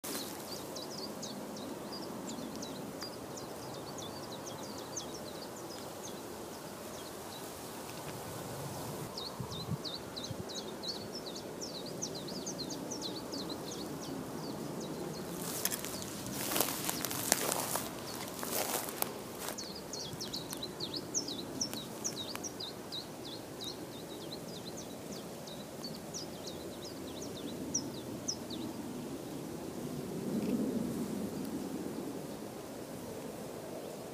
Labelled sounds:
Common Chiffchaff (Phylloscopus collybita)
- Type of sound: song
- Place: near Mirador de Cal Malet, Delta del Llobregat, Barcelona, Catalunya, Spain
- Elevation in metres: 0
- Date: 2016-02-25 11:00